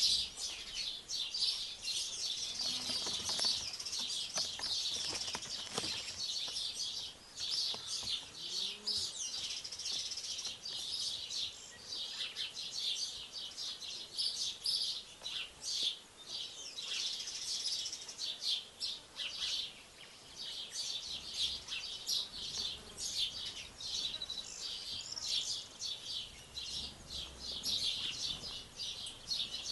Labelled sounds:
House Sparrow (Passer domesticus)